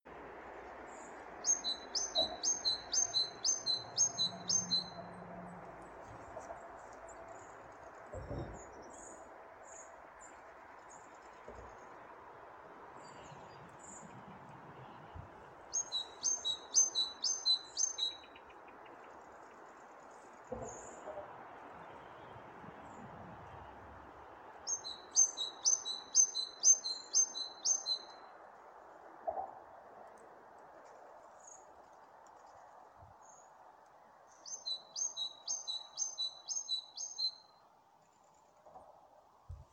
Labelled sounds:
Great Tit (Parus major)
- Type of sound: song
- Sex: male
- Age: adult
- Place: Osijek, Općina Osijek, Osječko-baranjska županija, Croatia
- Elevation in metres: 90
- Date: 2022-01-24 11:30
- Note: riparian forest; foraging and singing in canopy at around 3 m height